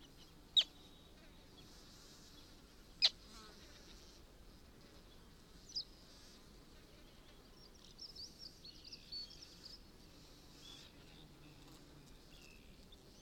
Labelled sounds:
Arctic Tern (Sterna paradisaea)